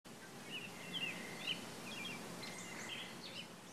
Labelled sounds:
American Robin (Turdus migratorius)
- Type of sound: song
- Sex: male
- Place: Oyster Bay, Nassau, New York, United States
- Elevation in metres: 10
- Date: 2013-05-10 11:30